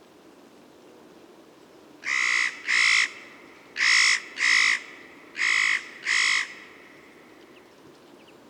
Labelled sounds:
Spotted Nutcracker (Nucifraga caryocatactes)
- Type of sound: call
- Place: Kurmenes pagasts, Latvia
- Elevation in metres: 50
- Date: 2007-09-30 08:42